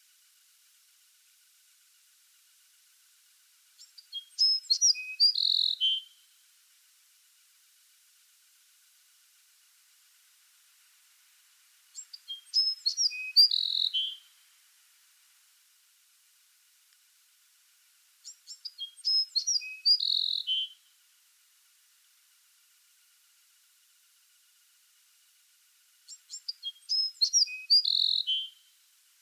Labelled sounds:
Bewick's Wren (Thryomanes bewickii)
- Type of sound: song